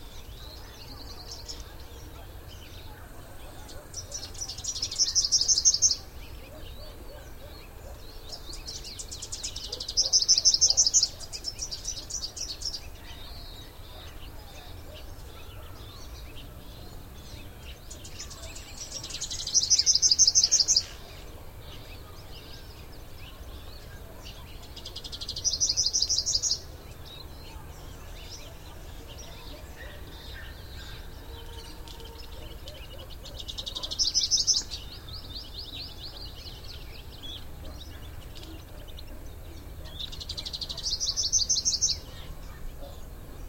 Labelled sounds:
Rufous-capped Warbler (Basileuterus rufifrons)
- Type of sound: song